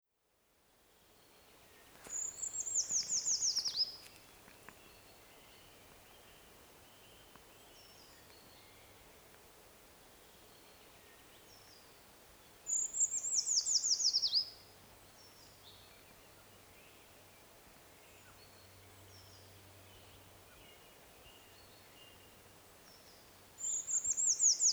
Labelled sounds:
Eurasian Treecreeper (Certhia familiaris)
- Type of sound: song
- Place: Naturpark Stromberg-Heuchelberg, Baden-Württemberg, Germany
- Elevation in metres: 440
- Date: 2016-03-25